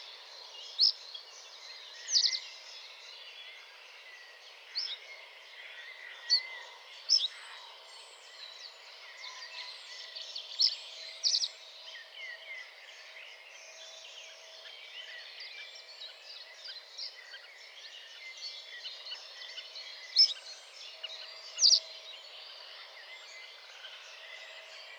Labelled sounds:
Common Reed Bunting (Emberiza schoeniclus)